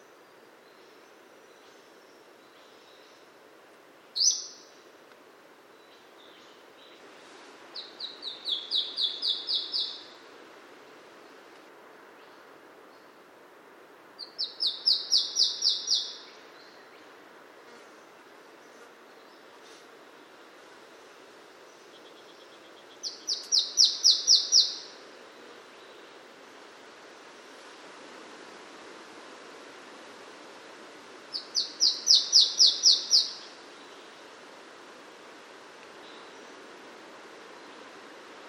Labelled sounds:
Rufous Scrubbird (Atrichornis rufescens)